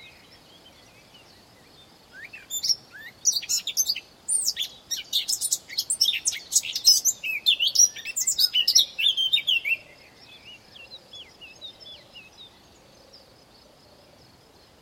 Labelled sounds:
Eurasian Blackcap (Sylvia atricapilla)
- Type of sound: song